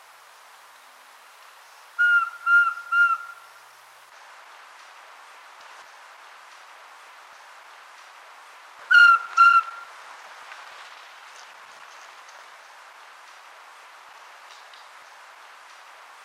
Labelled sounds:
East Brazilian Pygmy Owl (Glaucidium minutissimum)
- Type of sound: song